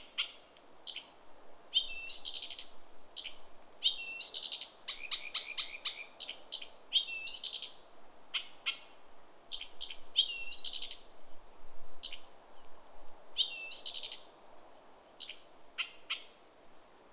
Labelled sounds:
Blyth's Reed Warbler (Acrocephalus dumetorum)